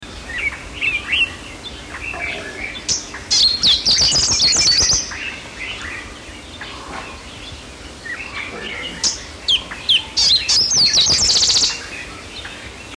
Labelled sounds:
White-bellied Sunbird (Cinnyris talatala)
- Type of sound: song
- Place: Punda Maria Camp, Kruger National Park, Limpopo, South Africa
- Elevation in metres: 475
- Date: 2003-10-14